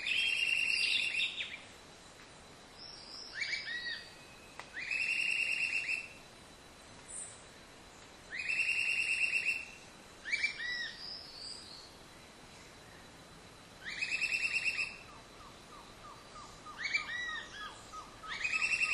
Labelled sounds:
Grey-hooded Attila (Attila rufus)